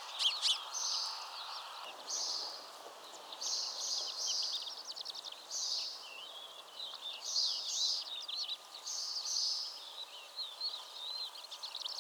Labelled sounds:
Spanish Sparrow (Passer hispaniolensis)
- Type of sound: alarm call, call
- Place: Aljarafe (near Isla Mayor), Sevilla, Andalucía, Spain
- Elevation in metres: 0
- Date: 2018-05-07 09:00